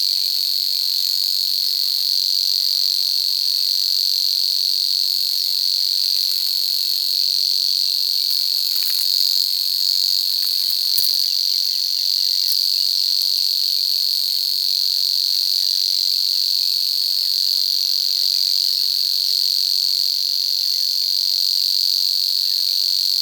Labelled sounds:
Savi's Warbler (Locustella luscinioides)